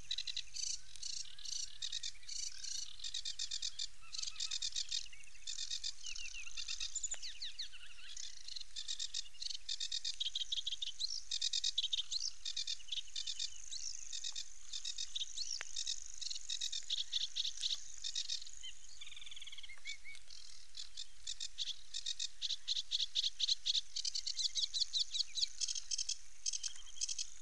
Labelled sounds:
Sedge Warbler (Acrocephalus schoenobaenus)
- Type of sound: song